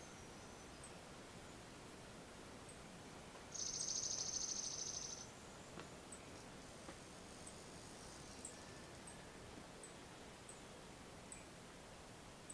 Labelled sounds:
White-sided Flowerpiercer (Diglossa albilatera)
- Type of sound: song